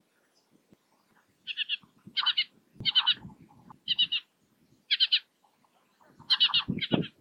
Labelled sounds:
Banded Martin (Neophedina cincta)
- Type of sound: song
- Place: Klerksdorp, Southern DC, North West, South Africa
- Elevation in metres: 1400
- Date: 2018-04-21 09:00